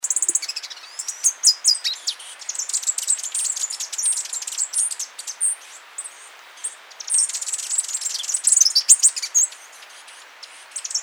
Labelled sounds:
White-browed Hemispingus (Kleinothraupis auricularis)
- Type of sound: song
- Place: Ollantaytambo-Quillabamba road, Cuzco, Peru
- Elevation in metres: 3500
- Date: 2014-07-10 11:00